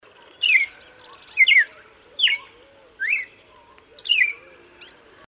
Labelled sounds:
Red-crested Cardinal (Paroaria coronata)
- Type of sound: song
- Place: Barra do Quaraí, Brazil
- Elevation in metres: 70
- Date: 2004-08-26 07:17